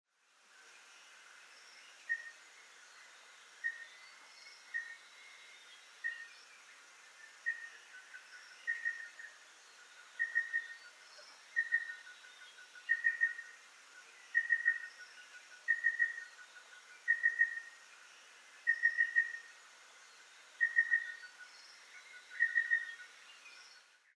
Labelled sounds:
Speckled Tinkerbird (Pogoniulus scolopaceus)
- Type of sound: song
- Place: Sempaya, Semuliki National Park, Bundibugyo, Western Region, Uganda
- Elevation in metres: 700
- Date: 2015-03-08 08:47